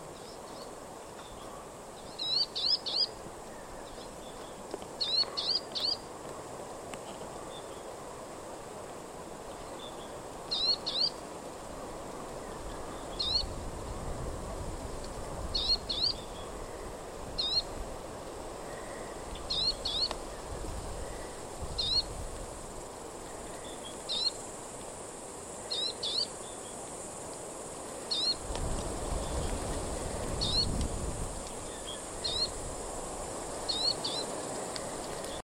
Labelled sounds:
Souimanga Sunbird (Cinnyris sovimanga)